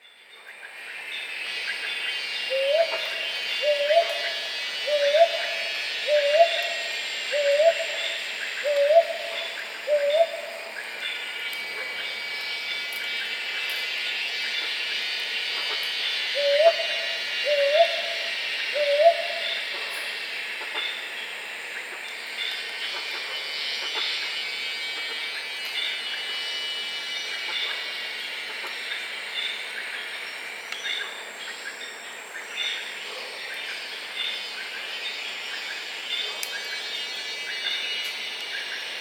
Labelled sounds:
Brown Hawk-Owl (Ninox scutulata)
- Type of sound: song
- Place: near Haew Suwat Waterfall, Khao Yai National Park, Thailand
- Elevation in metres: 650
- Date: 2016-04-26 18:30